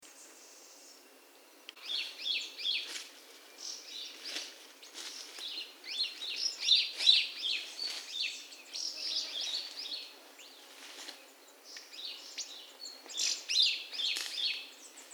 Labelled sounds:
Yellow-green Grosbeak (Caryothraustes canadensis)
- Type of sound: song
- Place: Estação Ecológica de Santa Lúcia, Santa Teresa, Espírito Santo, Brazil
- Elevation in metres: 650
- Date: 2016-09-17 10:00
- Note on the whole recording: A small flock ( 5 - 7 birds)